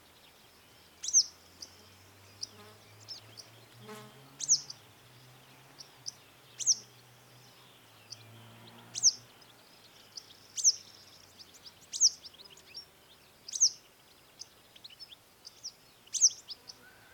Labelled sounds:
Western Yellow Wagtail (Motacilla flava)
- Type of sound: alarm call
- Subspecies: flava
- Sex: female, male
- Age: adult
- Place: Gmina Kościan (near Łagiewniki), Kościan County, Greater Poland Voivodeship, Poland
- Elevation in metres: 70
- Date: 2022-06-12 11:59
- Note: Tree line and shrubs along a bypath in a meadows complex in a small river valley. Pair adult, one with a food. Third bird approach. Calls from a poplar top and in flight. The same birds as on XC818879, XC818881, XC818882. No edit